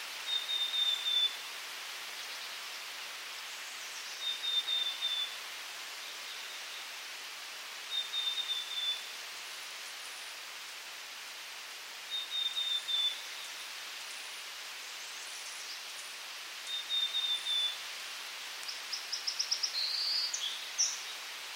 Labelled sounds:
Black-capped Chickadee (Poecile atricapillus)
- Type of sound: song
- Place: Willapa Trail, Adna, Lewis County, Washington, United States
- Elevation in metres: 60
- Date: 2015-05-30 13:16